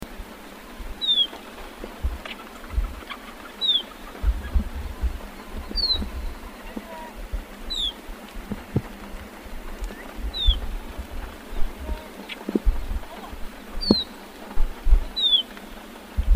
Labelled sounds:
Greyish Baywing (Agelaioides badius)
- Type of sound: call
- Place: Ijuí, Rio Grande do Sul, Brazil
- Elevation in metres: 320
- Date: 2011-03-29 08:00
- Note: também depositado no FNJV sob número 30109